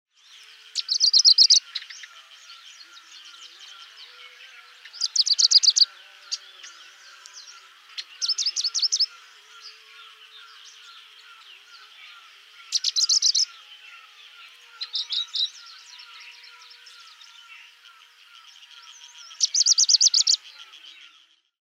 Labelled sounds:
Tickell's Leaf Warbler (Phylloscopus affinis)
- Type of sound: song
- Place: Sattal, Nainital, Uttarakhand, India
- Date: 2019-04-14 07:00